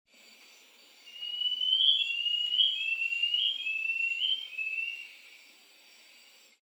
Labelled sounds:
White-throated Antbird (Oneillornis salvini)
- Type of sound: song
- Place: ARCC, Madre de Dios, Peru
- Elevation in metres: 240
- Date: 2013-02-24 08:51
- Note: Habitat: tropical deciduous woodland